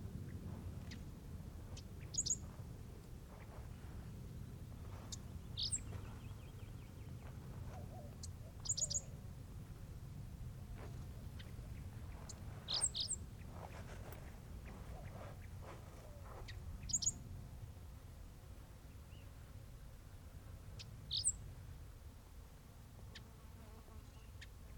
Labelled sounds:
Five-striped Sparrow (Amphispizopsis quinquestriata)